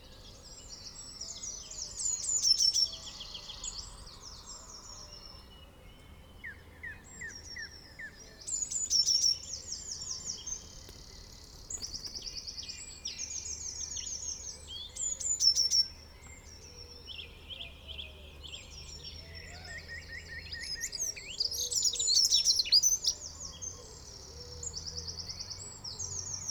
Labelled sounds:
Eurasian Blue Tit (Cyanistes caeruleus)
- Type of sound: song